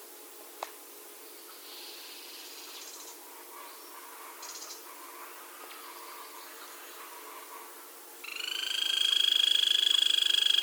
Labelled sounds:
Grey-crowned Woodpecker (Colaptes auricularis)
- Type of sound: song